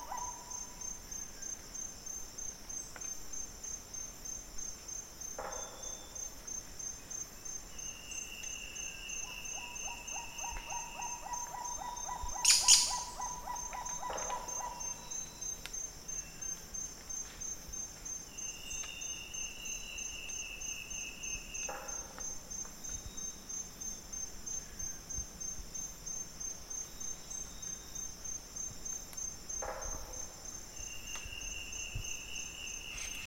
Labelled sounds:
Black-tailed Trogon (Trogon melanurus)
- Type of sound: song